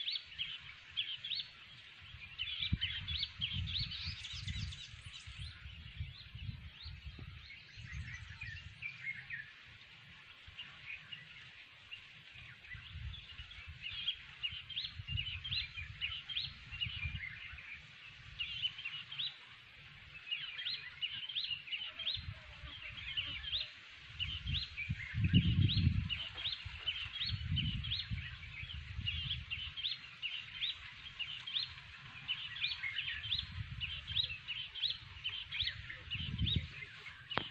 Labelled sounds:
Bronzy Sunbird (Nectarinia kilimensis)